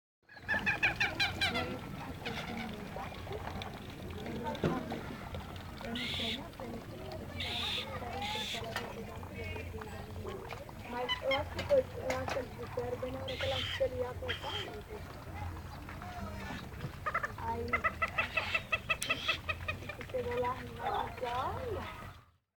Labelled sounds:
Common Gallinule (Gallinula galeata)
- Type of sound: song
- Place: Lagoa do finado Armando Machado, localizada entre o Alto Humaitá e Alto Fonseca no centro de Pão de Açúcar -Alagoas-Brasil., Brazil
- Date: 2012-03-13 07:10
- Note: Gravado na lagoa do finado Armando Machado, localizada entre o Alto Humaitá e Alto Fonseca no centro de Pão de Açúcar -Alagoas-Brasil